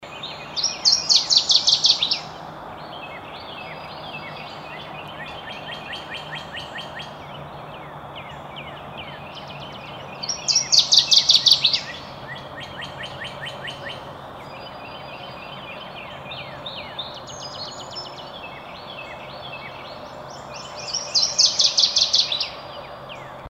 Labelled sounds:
Northern Waterthrush (Parkesia noveboracensis)
- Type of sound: song
- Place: Cove Lake State Park, Caryville, Tenessee, United States
- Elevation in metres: 400
- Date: 2012-05-16
- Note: Singing from thick willows and waterside vegetation at mid level in flooded forest